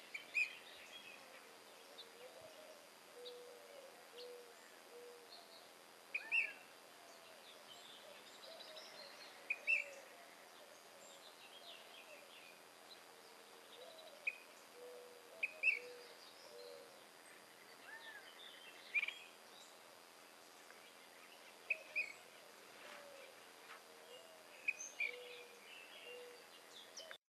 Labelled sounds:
Ash-throated Flycatcher (Myiarchus cinerascens)
- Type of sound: call